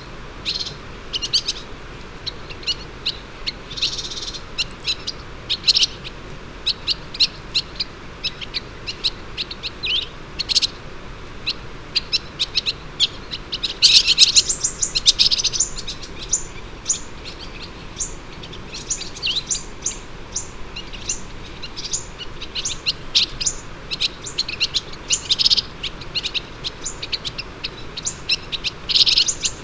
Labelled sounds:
Indochinese Yuhina (Staphida torqueola)